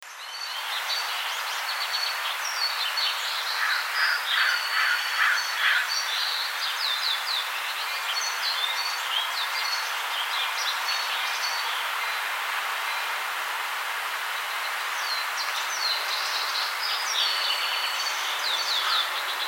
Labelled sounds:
Lesser Goldfinch (Spinus psaltria)
- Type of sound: call, song
- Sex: male
- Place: 2310 North Wygant Street, North Portland, Multnomah County, Oregon, United States
- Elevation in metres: 60
- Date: 2019-06-02 06:44